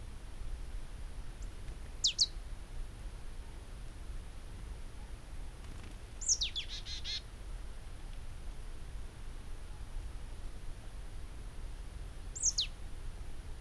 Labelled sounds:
Marsh Tit (Poecile palustris)
- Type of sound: call